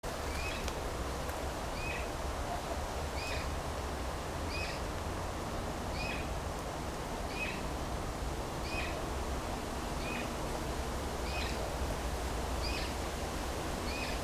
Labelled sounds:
Eurasian Bullfinch (Pyrrhula pyrrhula)
- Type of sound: begging call
- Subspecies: pyrrhula
- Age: juvenile
- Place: Botanicheskiy sad (near Cheboksary), Gorod Cheboksary, Chuvashia Republic, Russian Federation
- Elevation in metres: 180
- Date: 2019-06-26 07:00